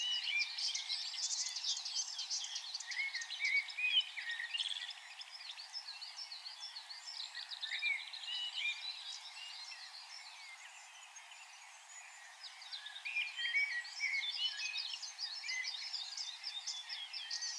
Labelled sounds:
Common Blackbird (Turdus merula)
- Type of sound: song